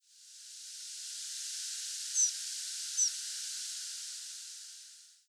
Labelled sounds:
European Pied Flycatcher (Ficedula hypoleuca)
- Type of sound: call, flight call, nocturnal call
- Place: Tychy Hetmańska (near Tychy), Tychy, śląskie, Poland
- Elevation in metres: 260
- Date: 2019-07-27 00:36